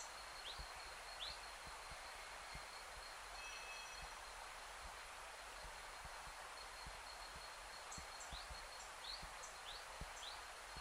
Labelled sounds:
Sickle-winged Guan (Chamaepetes goudotii)
- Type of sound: alarm call